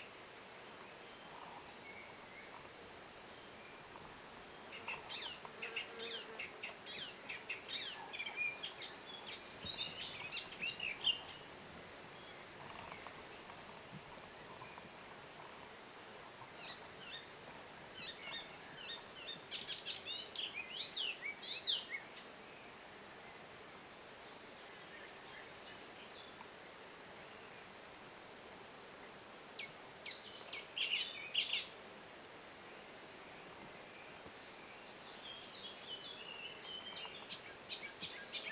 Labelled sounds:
Icterine Warbler (Hippolais icterina)
- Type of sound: song